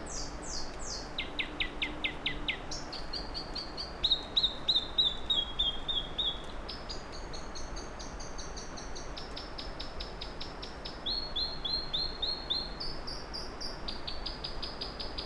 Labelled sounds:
South Island Robin (Petroica australis)
- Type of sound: song